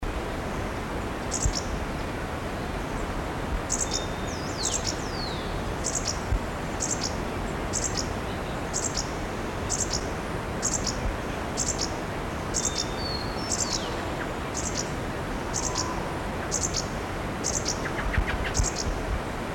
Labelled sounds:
Lesser Violetear (Colibri cyanotus)
- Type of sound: song
- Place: Alrededores de Roncesvalles, Tolima, Colombia
- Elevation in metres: 2500
- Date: 2000-01-08 07:44